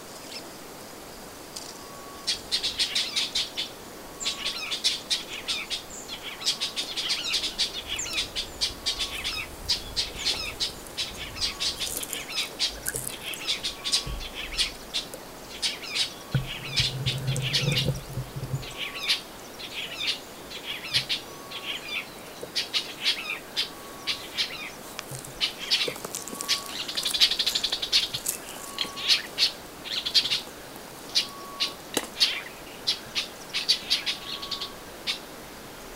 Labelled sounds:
Northern Puffback (Dryoscopus gambensis)
- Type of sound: call